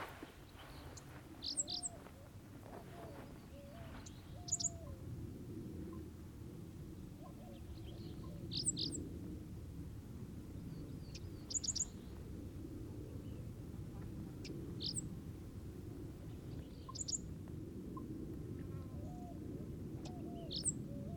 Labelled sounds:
Five-striped Sparrow (Amphispizopsis quinquestriata)
- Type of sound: call, song
- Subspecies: septentrionalis
- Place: Chino Canyon, Santa Cruz County, Arizona, United States
- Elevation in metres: 1100
- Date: 2016-04-27 08:00